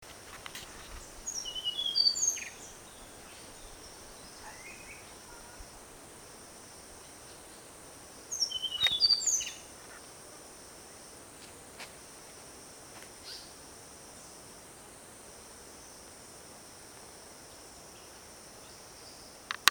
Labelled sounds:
Tickell's Blue Flycatcher (Cyornis tickelliae)
- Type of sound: song
- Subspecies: jerdoni
- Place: Nilgala, Uva Province, Sri Lanka
- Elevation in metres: 170
- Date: 2013-10-20 11:30
- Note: Habitat : Riverine Forest